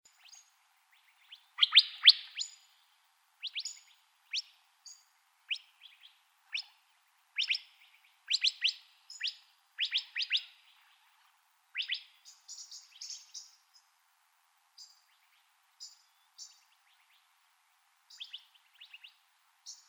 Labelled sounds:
Curve-billed Thrasher (Toxostoma curvirostre)
- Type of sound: call
- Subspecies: celsum
- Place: Portal, Arizona, United States
- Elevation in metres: 1400
- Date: 2011-10-27 06:20
- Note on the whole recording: mostly 3-note, but includes a variety of calls, with some churr rattles after 3:56 and several long sections of many-noted calls (machine gun like) from several interacting birds, e.g., after 1:56 and 4:30; heavy filtering of lower frequencies